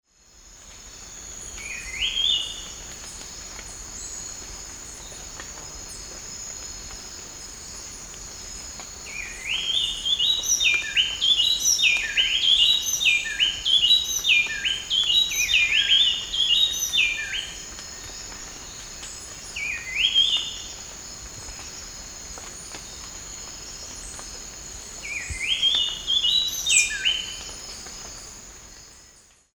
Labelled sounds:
White-breasted Wood Wren (Henicorhina leucosticta)
- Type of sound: duet
- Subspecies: inornata
- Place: Esmeraldas: Playa de Oro, village and vicinity, Río Santiago, Ecuador
- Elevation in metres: 130
- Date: 1997-04-26